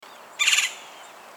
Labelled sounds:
Golden-fronted Woodpecker (Melanerpes aurifrons)
- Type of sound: call
- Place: Corpus Christi, Nueces County, Texas, United States
- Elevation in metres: 10
- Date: 2014-04-22 08:02
- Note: A male Golden-fronted Woodpecker on a snag just above a cavity that he had been investigating